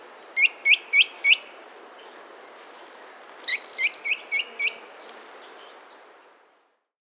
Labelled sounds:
Dwarf Tyrant-Manakin (Tyranneutes stolzmanni)
- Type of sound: call
- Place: Reserva Natural La Isla Escondida, Orito, Putumayo, Colombia
- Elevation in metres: 850
- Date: 2020-12-06 16:30